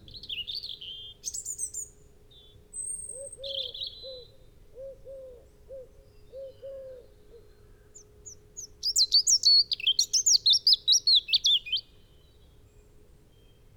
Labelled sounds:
European Robin (Erithacus rubecula)
- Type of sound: song